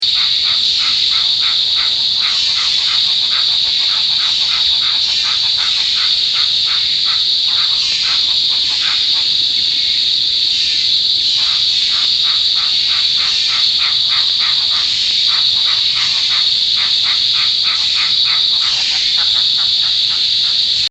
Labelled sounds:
Red-bearded Bee-eater (Nyctyornis amictus)
- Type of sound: song
- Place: Danum Valley Field Centre, Danum Valley, Sabah, Borneo, Malaysia